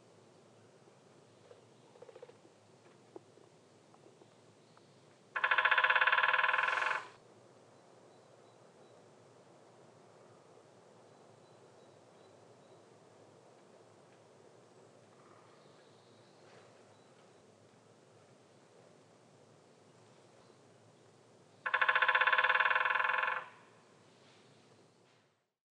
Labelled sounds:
White-backed Woodpecker (Dendrocopos leucotos)
- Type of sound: drumming